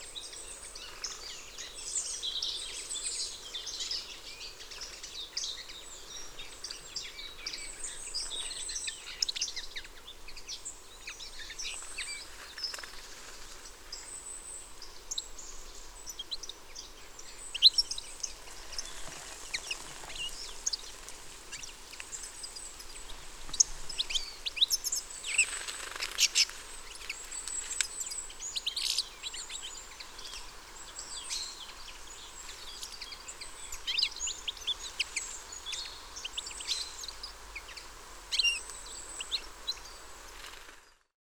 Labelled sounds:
Common Linnet (Linaria cannabina)
- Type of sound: song